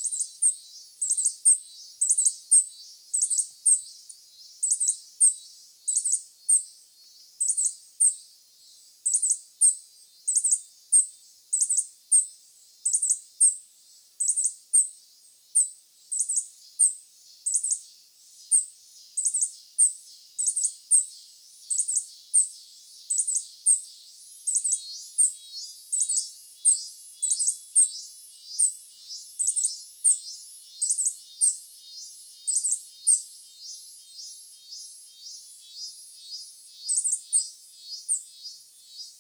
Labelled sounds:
Great-billed Hermit (Phaethornis malaris)
- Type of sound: song